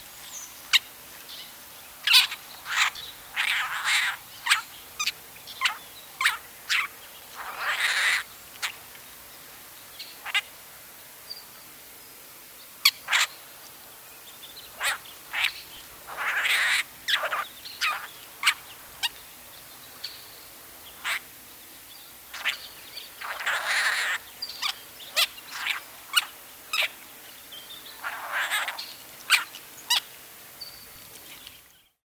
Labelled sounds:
Tricolored Blackbird (Agelaius tricolor)
- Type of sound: song